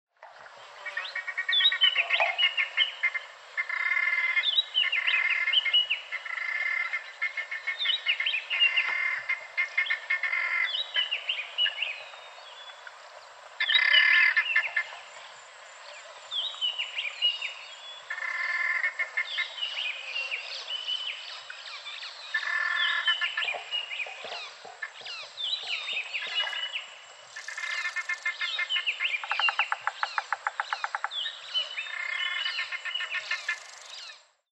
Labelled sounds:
Helmeted Guineafowl (Numida meleagris)
- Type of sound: call
- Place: Tamboti Bush Lodge, Dinokeng Game Reserve, Pretoria, South Africa
- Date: 2013-02-01 17:00